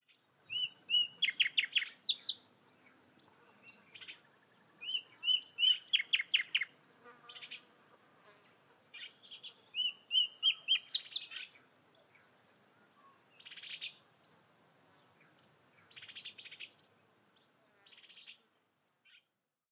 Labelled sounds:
Chestnut-vented Warbler (Curruca subcoerulea)
- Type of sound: duet, imitation
- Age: adult
- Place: City of Matlosana (near Klerksdorp), Southern DC, North West, South Africa
- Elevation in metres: 1400
- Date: 2022-03-25 06:30
- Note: First portion of call the bird seems to be Mimicking raptor - perhaps Gabar Goshawk?